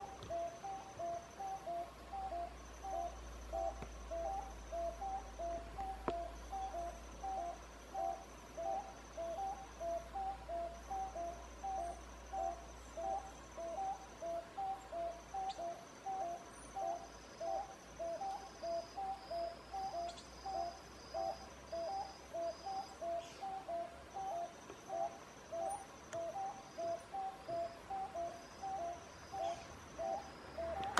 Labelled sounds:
Toucan Barbet (Semnornis ramphastinus)
- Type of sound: song
- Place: Reserva Natural de las Aves El Pangán, Carretera a Barbacoas, Junin, Nariño., Colombia
- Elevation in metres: 1100
- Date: 2018-06-02 11:30